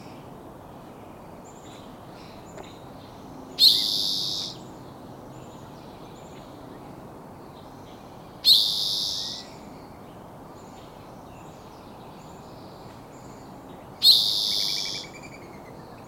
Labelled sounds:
Spotted Towhee (Pipilo maculatus)
- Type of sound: call
- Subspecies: falcinellus
- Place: Wood Duck Lake, West Sacramento, Yolo County, California, United States
- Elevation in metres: 10
- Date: 2016-05-29 08:30